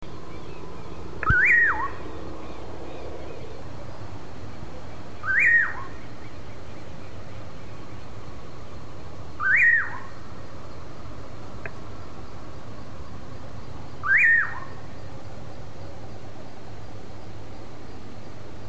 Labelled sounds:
Pauraque (Nyctidromus albicollis)
- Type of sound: call
- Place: Parque Ecológico da Raposa, Apucarana - PR, Brazil
- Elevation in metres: 750
- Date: 2010-07-19 18:20